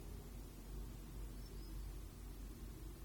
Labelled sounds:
Common Sandpiper (Actitis hypoleucos)
- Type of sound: nocturnal flight call
- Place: Region Hannover (near Uetze), Niedersachsen, Germany
- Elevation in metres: 60
- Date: 2021-08-04 00:35
- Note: NocMiG recording. Recorder runs from dusk till dawn – unattended. Recording not modified. Faint calls only